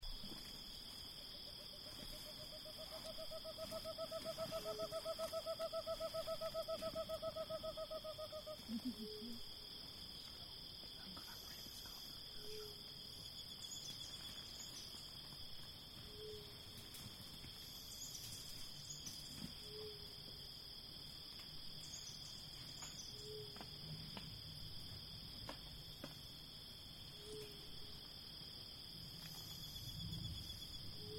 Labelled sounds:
Cinnamon Screech Owl (Megascops petersoni)
- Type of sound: song
- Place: RNA Reinita Cielo Azul, San Vicente de Chucuri, Santander, Colombia
- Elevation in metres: 1700
- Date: 2013-06-18 07:00
- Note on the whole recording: One individual responding to playback in daylight